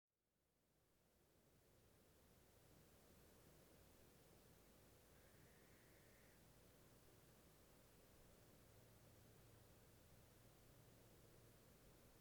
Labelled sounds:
Western Barn Owl (Tyto alba)
- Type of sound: call
- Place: Rùm, Highland Council, Scotland, United Kingdom
- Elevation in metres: 10
- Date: 2022-04-23 01:36